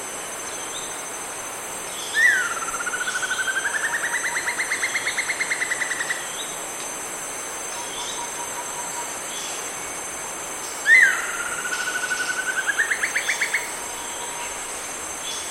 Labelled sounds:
Banded Broadbill (Eurylaimus javanicus)
- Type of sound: song
- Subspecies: pallidus
- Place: Ulu Guar, Kuala Kangsar, Manong, Perak, Malaysia
- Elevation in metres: 550
- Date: 2013-08-31 10:00